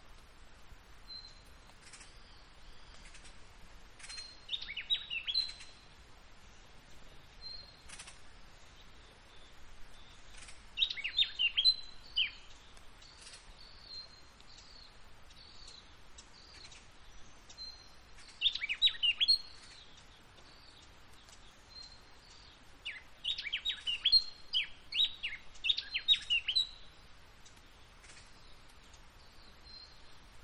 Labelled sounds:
Grey-breasted Wood Wren (Henicorhina leucophrys)
- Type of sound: song